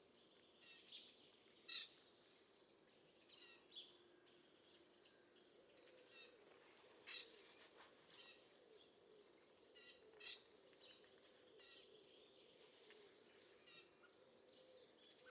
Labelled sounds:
Eurasian Reed Warbler (Acrocephalus scirpaceus)
- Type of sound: call
- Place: Wageningen, Wageningen, Gelderland, Netherlands
- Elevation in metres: 10
- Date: 2016-07-09 06:30
- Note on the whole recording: Two juveniles foraging in reeds. One at the left (louder), the other at the right, calls are at higher rate. At about 39 s the second increases call pitch. Recording high-pass filtered